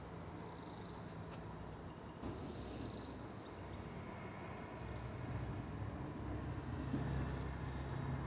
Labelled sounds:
Eurasian Wren (Troglodytes troglodytes)
- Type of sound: alarm call, call
- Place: Cossato, Provincia di Biella, Piemonte, Italy
- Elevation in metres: 260
- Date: 2023-11-13 16:30